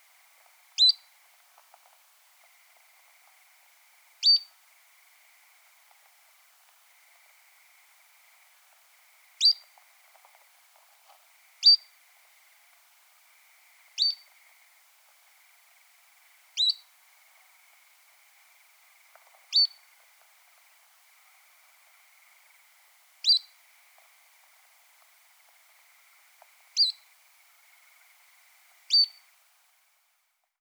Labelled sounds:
White-chinned Thistletail (Asthenes fuliginosa)
- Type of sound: call
- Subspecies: peruviana
- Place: Cresta San Lorenzo, Amazonas, Peru
- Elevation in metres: 3100
- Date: 2023-03-09 09:00